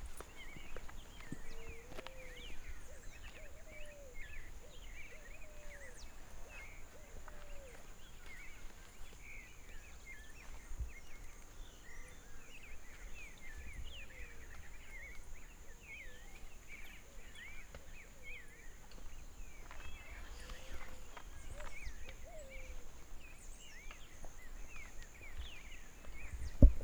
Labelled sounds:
Maranon Pigeon (Patagioenas oenops)
- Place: Utco District (near Oxamarca), Celendín Province, Cajamarca, Peru
- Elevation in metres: 1600
- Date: 2021-12-18 14:00